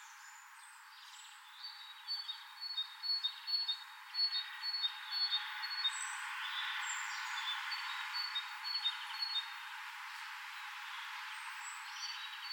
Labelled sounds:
Great Tit (Parus major)
- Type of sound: call